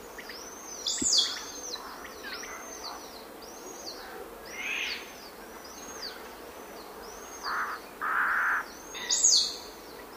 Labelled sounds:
Western Marsh Harrier (Circus aeruginosus)